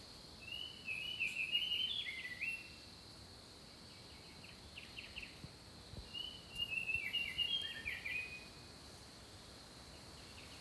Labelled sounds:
Pale Blue Flycatcher (Cyornis unicolor)
- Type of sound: song
- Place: Ming Feng boardwalk trail at Jianfengling, Hainan Sheng, China
- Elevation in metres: 950
- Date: 2024-02-28 08:00